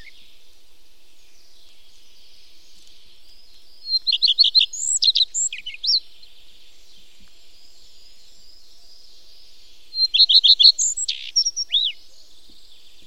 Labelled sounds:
Common Redstart (Phoenicurus phoenicurus)
- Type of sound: song